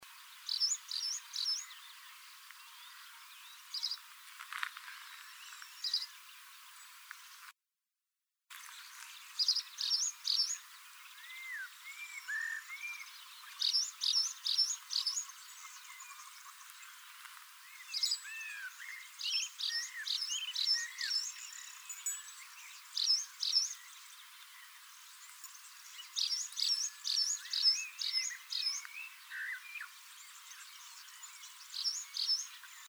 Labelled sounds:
Spanish Sparrow (Passer hispaniolensis)
- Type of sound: call
- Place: Ervedal, Avis, Portalegre, Portugal
- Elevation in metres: 200
- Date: 2019-03-31 09:30
- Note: Heard calling from a tree by the reservoir, wasn't able to see it. Editing: High-pass filter, some amplification. Equipment: Olympus WS-822 digital recorder with internal microphone